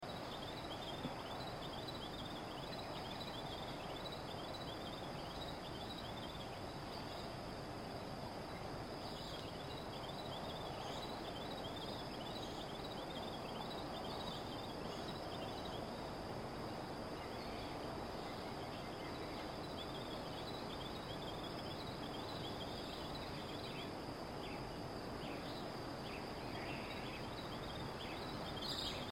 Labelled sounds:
Green-backed Gerygone (Gerygone chloronota)
- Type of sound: call
- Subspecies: chloronota
- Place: Darwin City, Darwin Municipality, Northern Territory, Australia
- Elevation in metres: 30
- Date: 2017-04-14 07:00